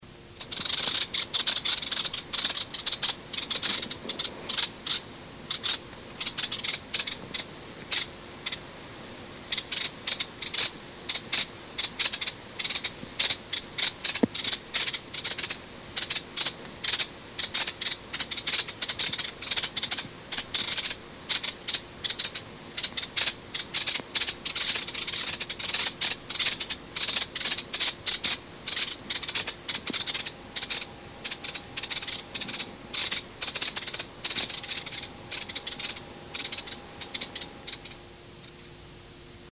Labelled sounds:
Peruvian Wren (Cinnycerthia peruana)
- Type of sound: call
- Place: Huánuco: Carpish Tunnel, Peru
- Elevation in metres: 2760
- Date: 1983-08-05